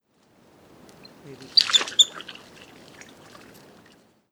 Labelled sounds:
Water Rail (Rallus aquaticus)
- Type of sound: call
- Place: Jõgela, Saaremaa Parish, Saare maakond, Estonia
- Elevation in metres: 0
- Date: 2021-01-16 15:00